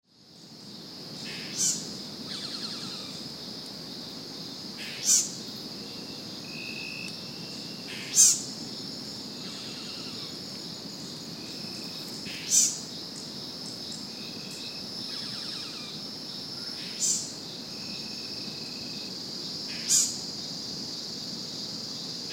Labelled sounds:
House Wren (Troglodytes aedon)
- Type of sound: call
- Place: Reserva Natural La Ceiba (Zapotillo - Loja) Cabeza de Toro, Ecuador
- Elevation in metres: 460
- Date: 2015-04-30 09:00